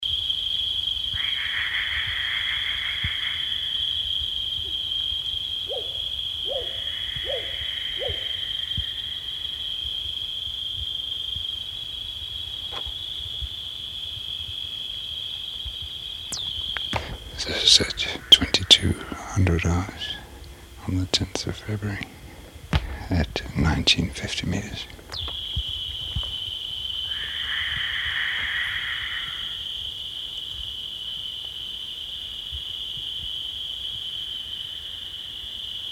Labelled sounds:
Mottled Owl (Strix virgata)
- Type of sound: call, song
- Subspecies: virgata
- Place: Magdalena: San Lorenzo ridge, Sierra Nevada de Santa Marta, Colombia
- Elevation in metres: 1950
- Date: 2007-02-10 22:00
- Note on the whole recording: First s natural, rest after playback. Humid forest. Krabbe (2008) cut 1. Tape reference: B 581, 609-645